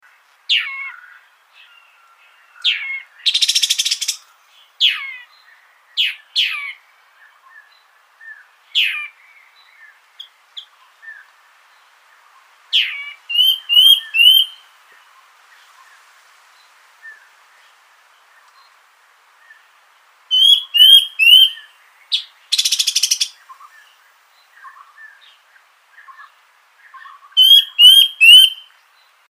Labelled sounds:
Rufous-headed Parrotbill (Psittiparus bakeri)
- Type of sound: call
- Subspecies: magnirostris
- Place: Tam Dao National Park, Vietnam
- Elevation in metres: 1100
- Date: 2010-03-22